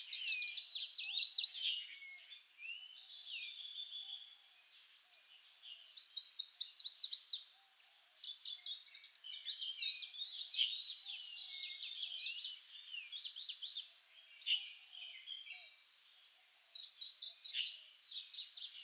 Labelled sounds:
Pallas's Leaf Warbler (Phylloscopus proregulus)
- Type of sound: song